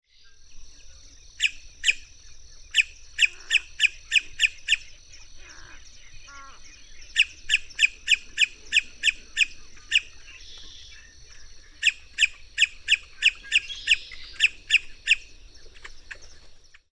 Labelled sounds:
Boat-tailed Grackle (Quiscalus major)
- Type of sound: alarm call
- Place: Ochopee, Collier County, Florida, United States
- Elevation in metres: 0
- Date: 2022-02-25 06:35